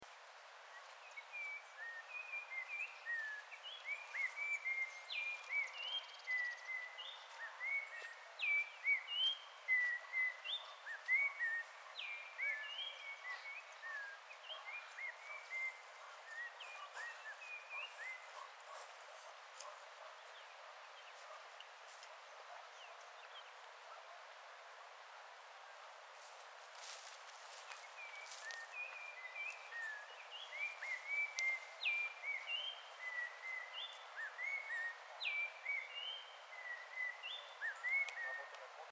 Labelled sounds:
Yellow-backed Oriole (Icterus chrysater)
- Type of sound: song
- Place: Rogitama (Reserva Principe de Arcabuco), Colombia
- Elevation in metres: 2500
- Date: 2008-02-21 11:05
- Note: What a marvellous song!